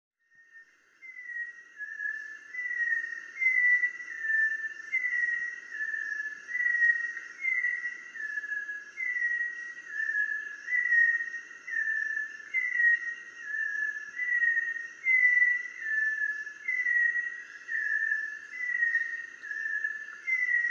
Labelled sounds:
White-necked Thrush (Turdus albicollis)
- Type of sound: song
- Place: Brownsberg, Brokopondo, Suriname
- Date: 2014-03-20 09:30